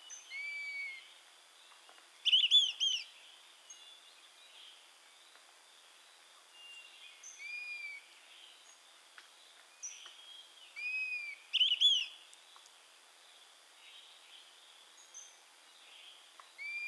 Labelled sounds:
Dusky-capped Flycatcher (Myiarchus tuberculifer)